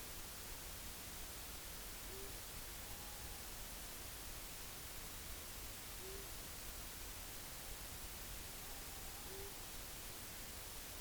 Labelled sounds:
Long-eared Owl (Asio otus)
- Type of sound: song